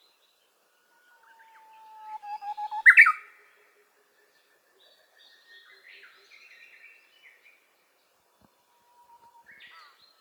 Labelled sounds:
Japanese Bush Warbler (Horornis diphone)
- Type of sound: song